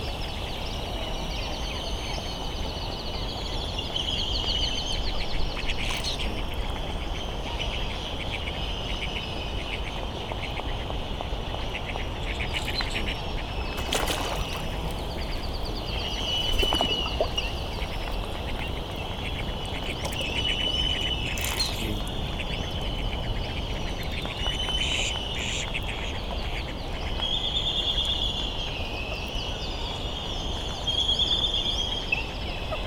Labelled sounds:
Laysan Duck (Anas laysanensis)
- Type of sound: call